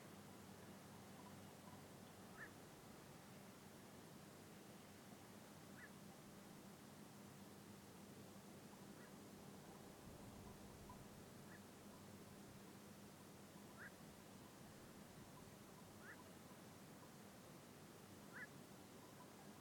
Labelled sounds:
Black-crowned Night Heron (Nycticorax nycticorax)
- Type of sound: nocturnal flight call
- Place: Arrondissement de Prades (near La Cabanasse), Pyrénées-Orientales, Occitanie, France
- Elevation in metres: 1600
- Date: 2021-09-01 02:30
- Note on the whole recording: Excerpt from a 7 minute sequence of an uninterrupted passage of Black-crowned Night Herons on migration (An estimated 35 individuals)